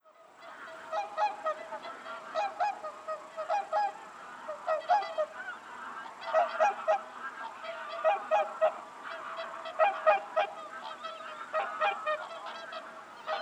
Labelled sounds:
Whooper Swan (Cygnus cygnus)
- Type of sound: call
- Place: Haeska, Lääne maakond, Estonia
- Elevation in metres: 0
- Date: 2022-08-19 23:30